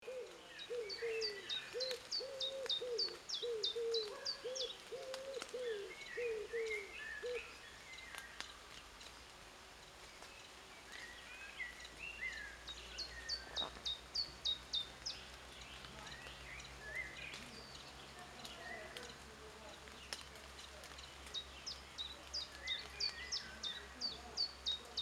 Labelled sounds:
Common Chiffchaff (Phylloscopus collybita)
- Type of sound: song
- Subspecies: collybita
- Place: Klymkivtsi, Pidvolochys'kyi district, Ternopil's'ka oblast, Ukraine
- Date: 2020-05-24 20:23